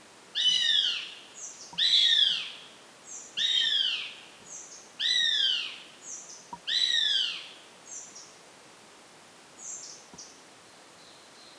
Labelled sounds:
Northern Goshawk (Accipiter gentilis)
- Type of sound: call
- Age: juvenile
- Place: Brandenburg (near Glienicke/Nordbahn), Brandenburg, Germany
- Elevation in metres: 60
- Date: 2017-07-17 20:30
- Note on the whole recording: Two juveniles in canopy